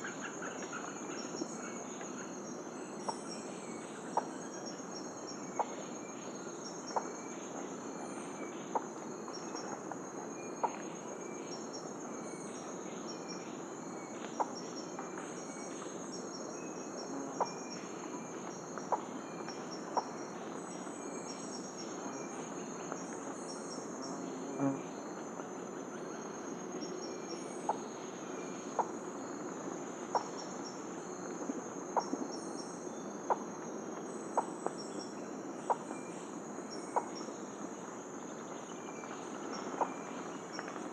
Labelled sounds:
Chestnut-breasted Malkoha (Phaenicophaeus curvirostris)